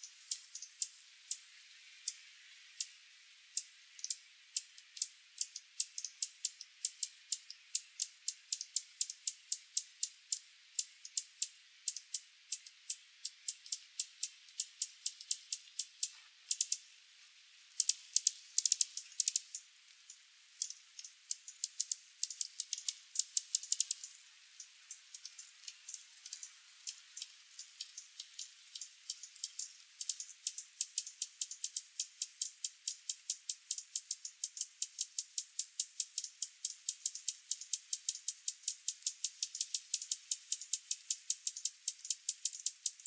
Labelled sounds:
Anna's Hummingbird (Calypte anna)
- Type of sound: call